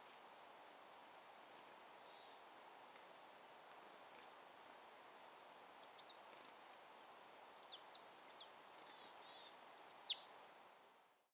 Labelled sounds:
Marsh Tit (Poecile palustris)
- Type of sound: call